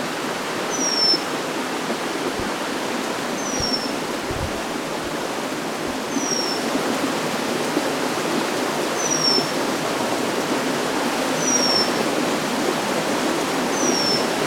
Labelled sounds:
Bornean Forktail (Enicurus borneensis)
- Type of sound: call